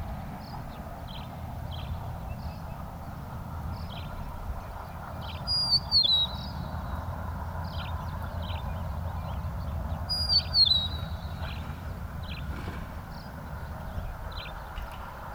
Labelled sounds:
Rufous-naped Lark (Mirafra africana)
- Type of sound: song